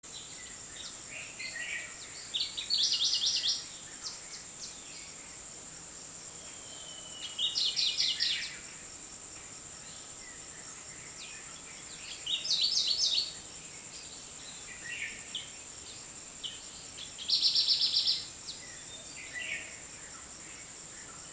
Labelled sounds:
Grey-crowned Warbler (Phylloscopus tephrocephalus)
- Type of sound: call, song
- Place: Tatkon, Yamethin, Naypyidaw Union Territory, Myanmar
- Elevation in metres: 440
- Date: 2015-10-28 09:00